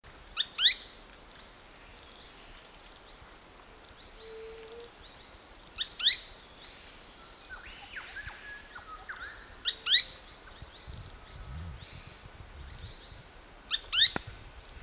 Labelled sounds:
Azara's Spinetail (Synallaxis azarae)
- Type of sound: song
- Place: Reserva Natural La Riviera, Palestina, Huila, Colombia
- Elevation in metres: 2100
- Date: 2015-12-26 06:00